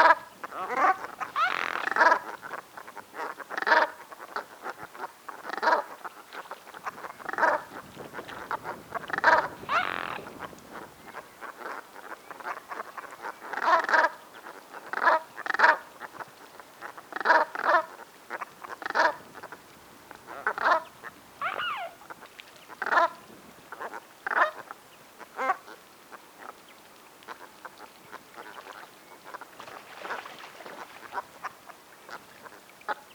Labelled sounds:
Brant Goose (Branta bernicla)